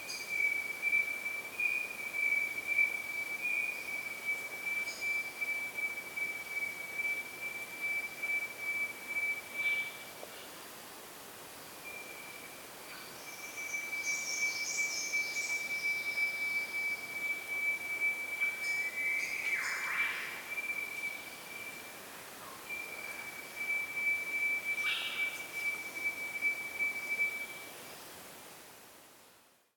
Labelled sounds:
Grey-headed Robin (Heteromyias cinereifrons)
- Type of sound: song